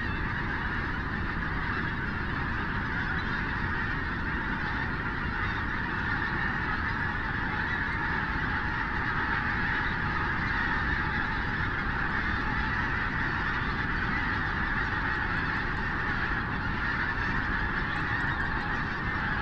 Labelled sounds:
Pink-footed Goose (Anser brachyrhynchus)